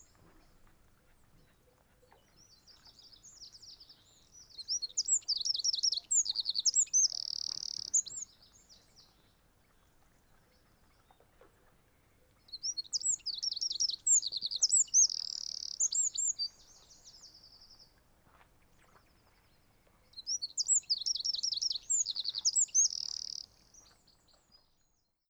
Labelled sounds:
Eurasian Wren (Troglodytes troglodytes)
- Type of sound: subsong